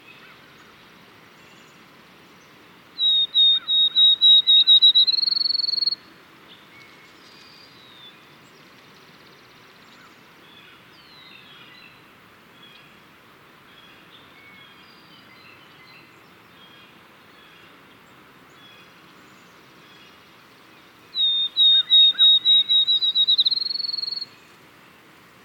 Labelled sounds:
Field Sparrow (Spizella pusilla)
- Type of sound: song
- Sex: male
- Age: adult
- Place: Lancy Brook Wetlands Brookline / Mason, Hillsborough County, New Hampshire, United States
- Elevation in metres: 110
- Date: 2021-04-24 08:00